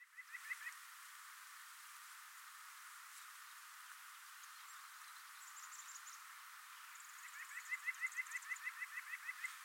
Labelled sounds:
White-breasted Nuthatch (Sitta carolinensis)
- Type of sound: call
- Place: Peterborough, Peterborough County, Ontario, Canada
- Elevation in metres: 220
- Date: 2015-03-07 08:00
- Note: Not sure if this is call or song